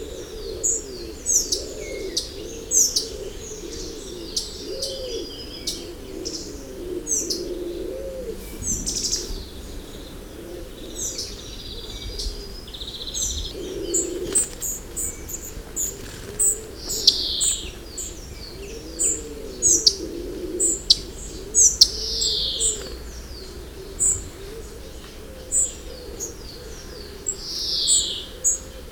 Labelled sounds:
Spotted Flycatcher (Muscicapa striata)